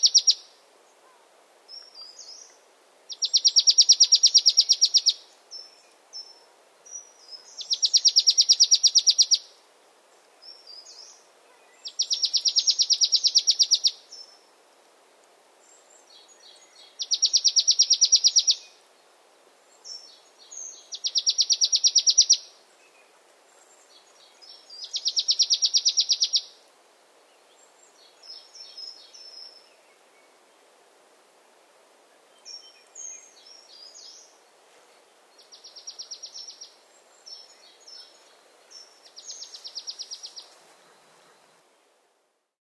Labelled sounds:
Marsh Tit (Poecile palustris)
- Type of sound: song